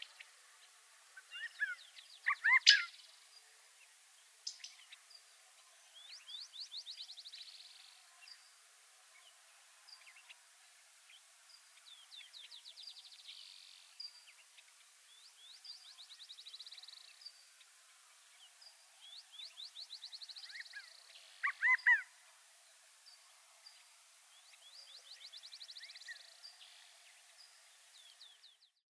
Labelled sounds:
California Quail (Callipepla californica)